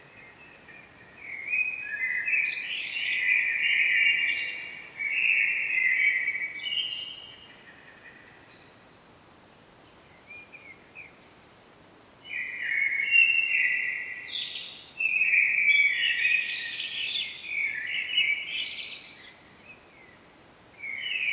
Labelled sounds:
Common Blackbird (Turdus merula)